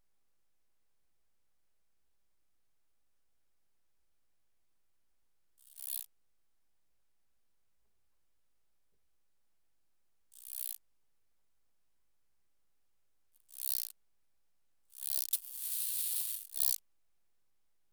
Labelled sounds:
Arcyptera fusca
- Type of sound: calling song